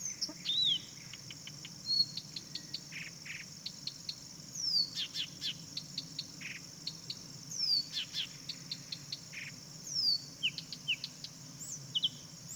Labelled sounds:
Blyth's Reed Warbler (Acrocephalus dumetorum)
- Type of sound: song